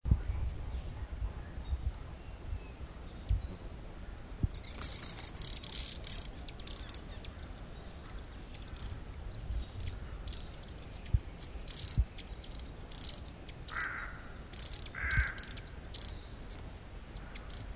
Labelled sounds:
Black-throated Bushtit (Aegithalos concinnus)
- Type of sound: call
- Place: Sarahan, Shimla, Himachal Pradesh, India
- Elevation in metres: 2200
- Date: 2016-10-11 06:30